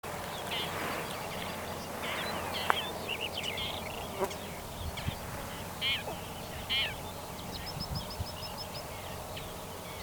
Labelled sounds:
Red-tailed Shrike (Lanius phoenicuroides)
- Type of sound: call
- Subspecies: karelini
- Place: Yrgyz District, Aktobe, Kazakhstan
- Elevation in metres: 120
- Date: 2014-05-17 05:30